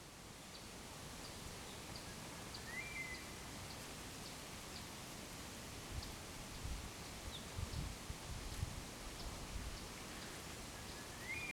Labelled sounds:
Black Hawk-Eagle (Spizaetus tyrannus)
- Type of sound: call
- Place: El Boquerón, Honduras
- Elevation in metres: 1300
- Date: 2012-12-20 10:00